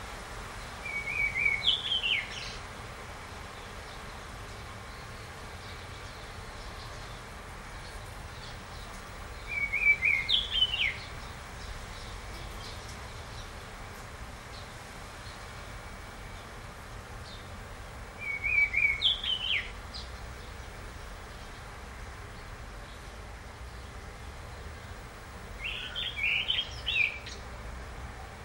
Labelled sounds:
Karoo Thrush (Turdus smithi)
- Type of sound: song
- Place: Camdeboo Local Municipality (near Graaff-Reinet), Western District, Eastern Cape, South Africa
- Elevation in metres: 750
- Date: 2020-11-18 12:00